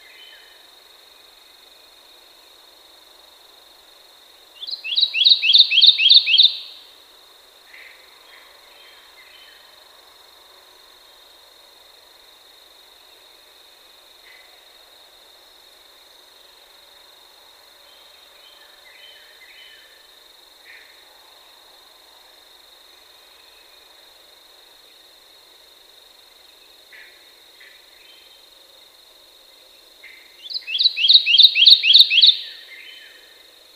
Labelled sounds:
Kentucky Warbler (Geothlypis formosa)
- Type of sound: song